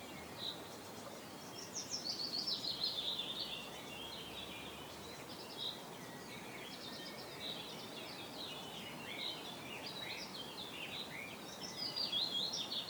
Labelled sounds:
Willow Warbler (Phylloscopus trochilus)
- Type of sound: song